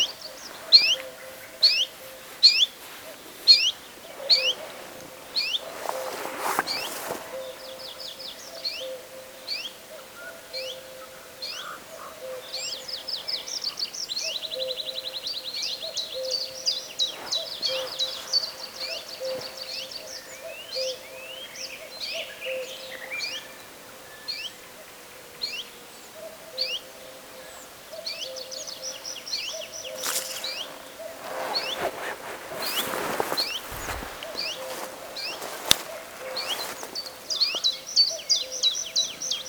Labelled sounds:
Common Chiffchaff (Phylloscopus collybita)
- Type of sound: alarm call